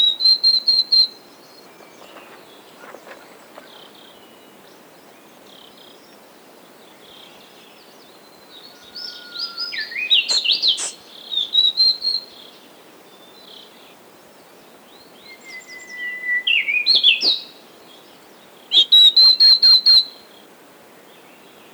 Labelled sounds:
Philippine Bush Warbler (Horornis seebohmi)